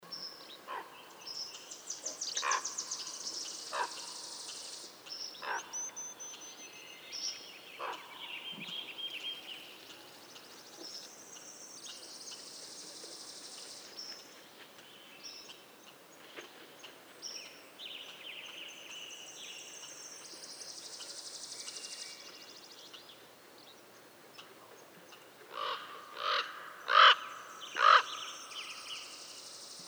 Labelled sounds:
Northern Raven (Corvus corax)
- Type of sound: call
- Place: Pipeline Mainline Road, Fort Nelson, British Columbia, Canada
- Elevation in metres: 300
- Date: 2014-06-17 08:16
- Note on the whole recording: interval shortened at 0:40 by 20 seconds